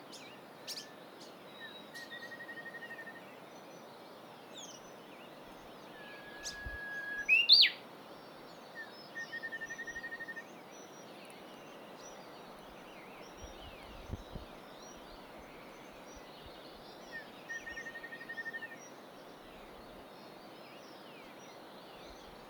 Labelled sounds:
Brown-flanked Bush Warbler (Horornis fortipes)
- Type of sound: song